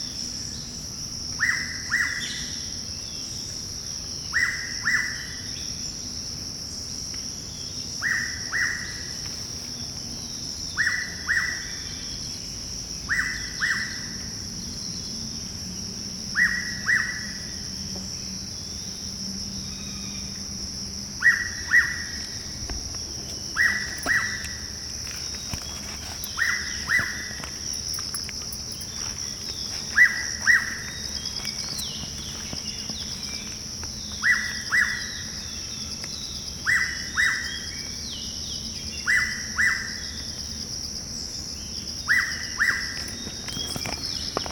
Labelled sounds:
Hooded Pitta (Pitta sordida)
- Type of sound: call